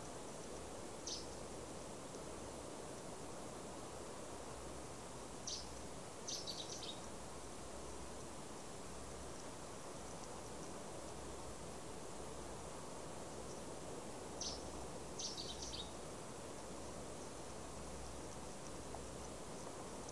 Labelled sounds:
Cetti's Warbler (Cettia cetti)
- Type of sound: song